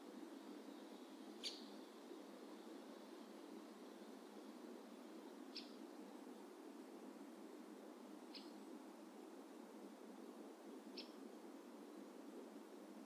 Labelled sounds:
Great Spotted Woodpecker (Dendrocopos major)
- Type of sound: alarm call
- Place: Bobingen / Schwettinger -in Bayern, Germany
- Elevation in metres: 516
- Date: 2020-11-02